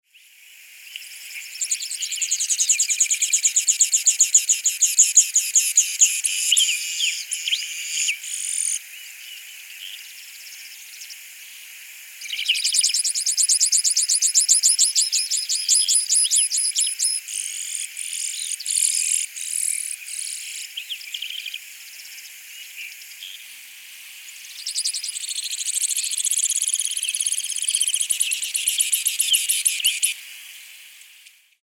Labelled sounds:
Grassland Yellow Finch (Sicalis luteola)
- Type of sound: song
- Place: PN Lago Puelo, Chubut, Argentina